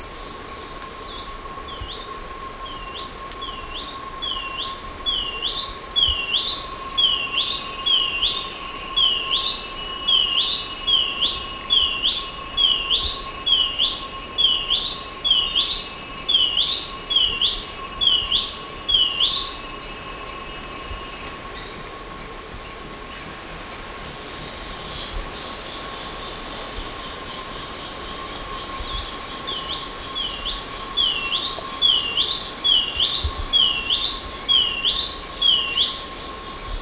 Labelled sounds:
Black-capped Becard (Pachyramphus marginatus)
- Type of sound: song
- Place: Noel Kempff Mercado National Park, Lago Caiman, Bolivia
- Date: 2002-12-13 05:17
- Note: Perch height 20 m. Distance to mike: 25 m. series of songs. Habitat: Evergreen lowland forest, Seasonally flooded forest. Ref: NKM16A120